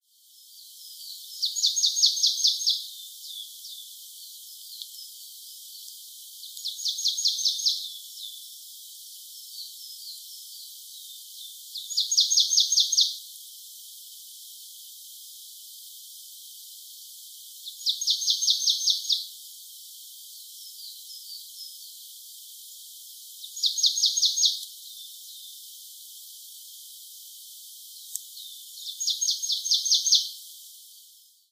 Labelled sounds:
Marsh Tit (Poecile palustris)
- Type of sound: song
- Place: Riesewohld, Dithmarschen, Schleswig-Holstein, Germany
- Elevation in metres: 30
- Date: 2008-02-15 16:03
- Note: Im mixed forest. Sound was trapped. Strongly filtered